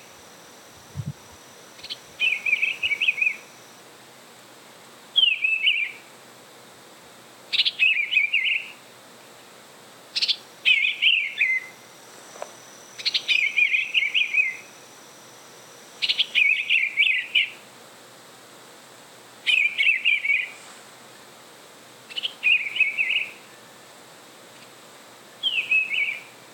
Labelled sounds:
Eastern Bluebird (Sialia sialis)